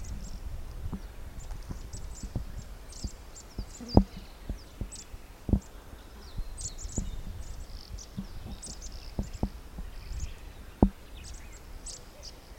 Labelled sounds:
Cape Penduline Tit (Anthoscopus minutus)
- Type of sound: call
- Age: adult
- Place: Praalhoek, near Jagersfontein road, Bloemfontein, Free State, South Africa
- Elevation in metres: 1400
- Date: 2021-06-20 11:00